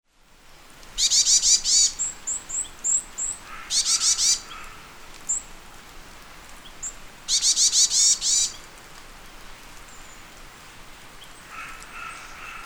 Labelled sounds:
Varied Tit (Sittiparus varius)
- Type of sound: call
- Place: Nagaoka, Japan
- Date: 2009-01-30